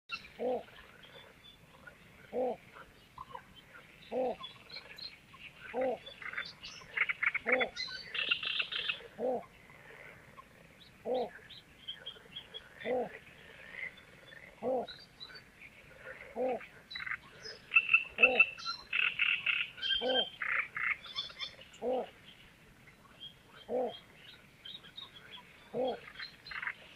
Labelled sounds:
Little Bittern (Ixobrychus minutus)
- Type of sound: song
- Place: Dahme-Spreewald (near Heidesee), Brandenburg, Germany
- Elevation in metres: 30
- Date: 2018-05-26 02:44